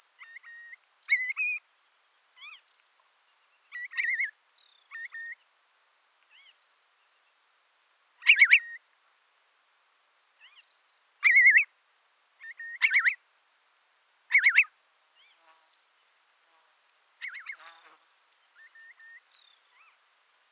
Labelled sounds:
Eurasian Curlew (Numenius arquata)
- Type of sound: alarm call, flight call
- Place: Lawki Swamp, Biebrzanski NP, Gmina Trzcianne (near Stójka), moniecki, podlaskie, Poland
- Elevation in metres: 100
- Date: 2020-06-15 13:00